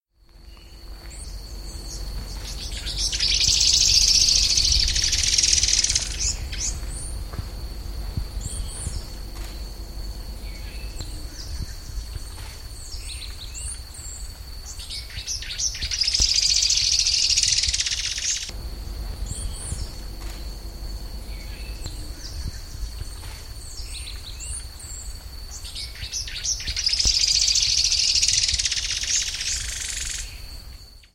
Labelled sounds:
Tepui Brushfinch (Atlapetes personatus)
- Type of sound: call
- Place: La Escalera, Bolívar, Venezuela
- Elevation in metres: 1400
- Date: 2015-02-10 08:30